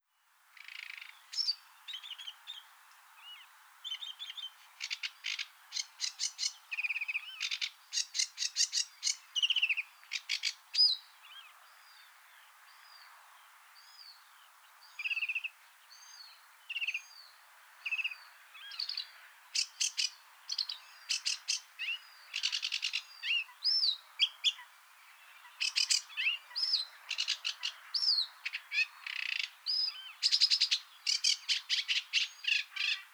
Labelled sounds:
Sedge Warbler (Acrocephalus schoenobaenus)
- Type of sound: song
- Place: León (near Cembranos), León, Castilla y León, Spain
- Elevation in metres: 800
- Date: 2024-03-31 9:00